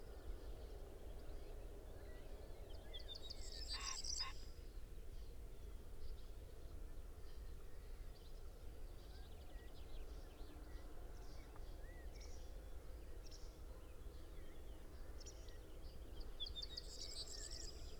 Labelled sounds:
Corn Bunting (Emberiza calandra)
- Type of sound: song
- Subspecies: calandra
- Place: Ryedale District (near Weaverthorpe), North Yorkshire, England, United Kingdom
- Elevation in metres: 100
- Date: 2020-05-20 07:10